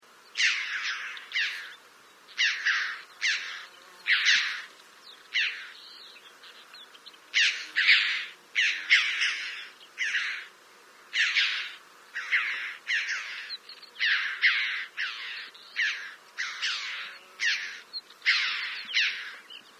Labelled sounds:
Red-billed Chough (Pyrrhocorax pyrrhocorax)
- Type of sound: call
- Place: Bagà, el Berguedà, Catalunya, Spain
- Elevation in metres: 800
- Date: 2022-05-22 12:30